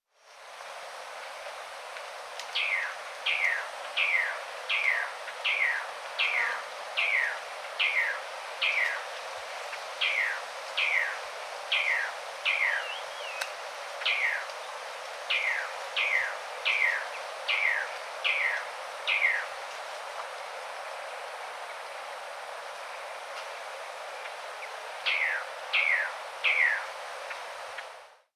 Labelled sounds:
Coraya Wren (Pheugopedius coraya)
- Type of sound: ID certainty 100%. (Archiv. tape 525 side A track 86 seq. B)